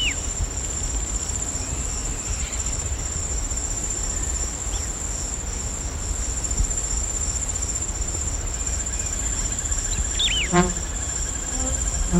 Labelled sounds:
Wedge-tailed Grass Finch (Emberizoides herbicola)
- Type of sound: song